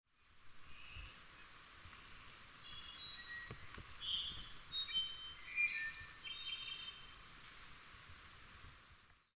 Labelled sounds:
Brown-backed Solitaire (Myadestes occidentalis)
- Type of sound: song
- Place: Parque Nacional Montecristo, El Salvador
- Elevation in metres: 1900
- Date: 2015-05-14 05:00
- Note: Grabación amplificada